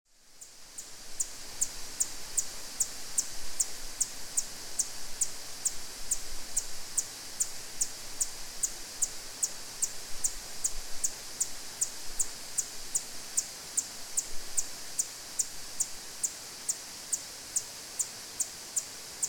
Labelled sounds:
Violet Sabrewing (Campylopterus hemileucurus)
- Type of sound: call
- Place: Parque Nacional Montecristo, El Salvador
- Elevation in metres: 1900
- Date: 2014-11-03 13:00
- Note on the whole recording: Perched calls, amplified recording